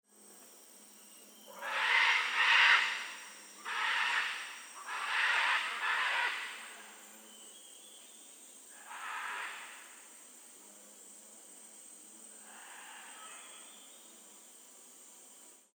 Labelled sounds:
Scarlet Macaw (Ara macao)
- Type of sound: call
- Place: ARCC, Madre de Dios, Peru
- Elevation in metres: 240
- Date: 2013-03-02 14:54